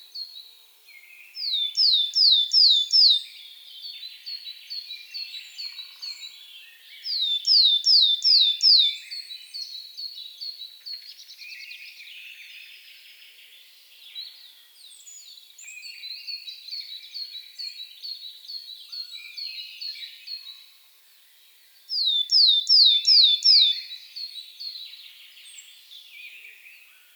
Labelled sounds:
Willow Tit (Poecile montanus)